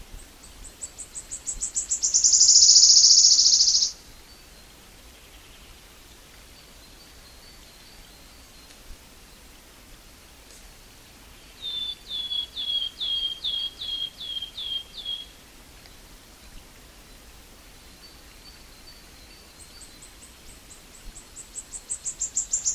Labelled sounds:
Wood Warbler (Phylloscopus sibilatrix)